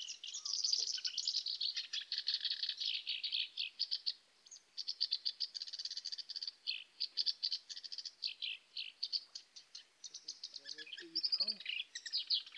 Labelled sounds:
Black-browed Reed Warbler (Acrocephalus bistrigiceps)
- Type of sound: song